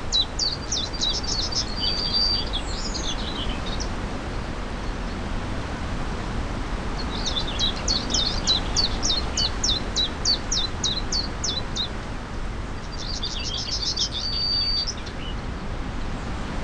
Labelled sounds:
Common Chiffchaff (Phylloscopus collybita)